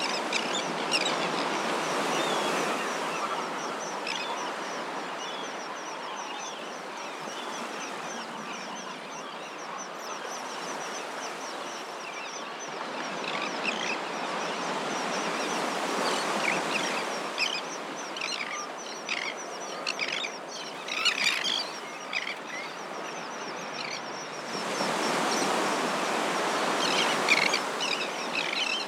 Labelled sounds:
Elegant Tern (Thalasseus elegans)
- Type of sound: call